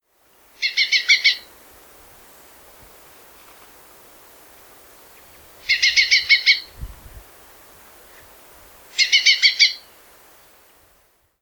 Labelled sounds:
Common Chaffinch (Fringilla coelebs)
- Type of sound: alarm call
- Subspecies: moreletti
- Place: Sete Cidades, São Miguel, Açores, Portugal
- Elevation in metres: 260
- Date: 2011-10-22 07:00